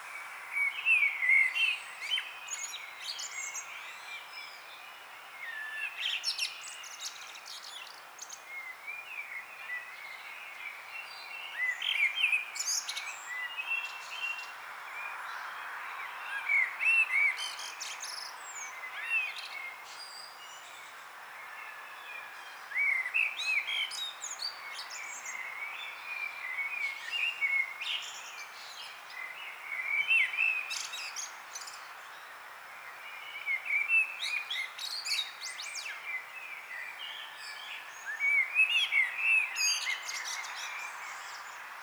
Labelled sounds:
Common Blackbird (Turdus merula)
- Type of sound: song